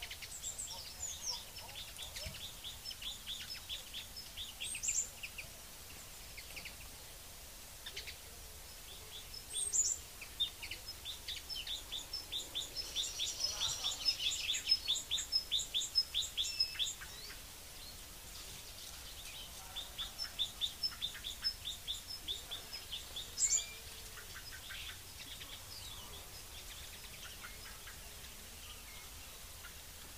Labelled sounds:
Common Linnet (Linaria cannabina)